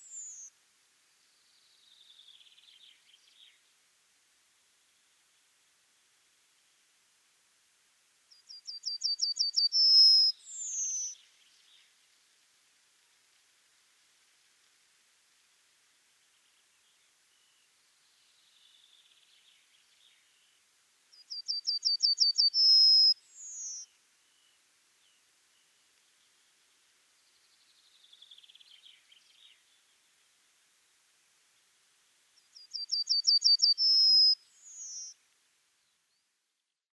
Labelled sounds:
Yellowhammer (Emberiza citrinella)
- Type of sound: song